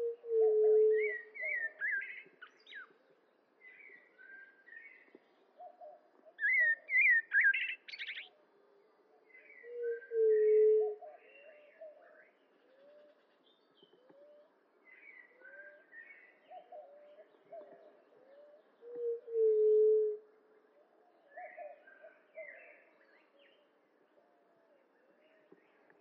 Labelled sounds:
White-tipped Dove (Leptotila verreauxi)
- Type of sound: song